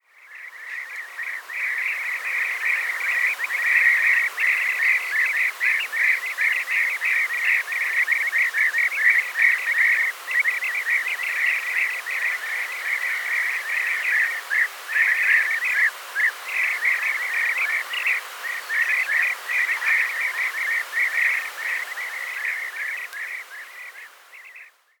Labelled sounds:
European Bee-eater (Merops apiaster)
- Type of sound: flight call
- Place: Avesa, Verona, Veneto, Italy
- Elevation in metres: 100
- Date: 2016-09-03 07:00